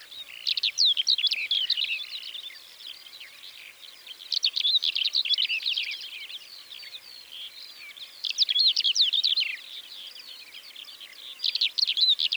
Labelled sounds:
Greater Short-toed Lark (Calandrella brachydactyla)
- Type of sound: song